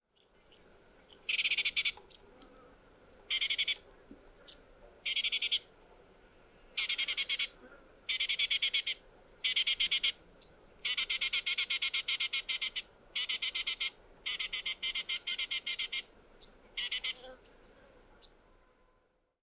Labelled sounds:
Lesser Whitethroat (Curruca curruca)
- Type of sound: alarm call, call
- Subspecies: halimodendri
- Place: Al Batinah South Governorate, Oman
- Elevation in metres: 280
- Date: 2018-11-07 14:50